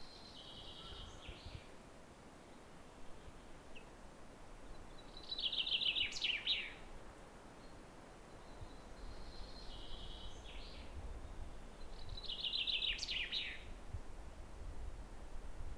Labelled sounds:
Common Chaffinch (Fringilla coelebs)
- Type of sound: song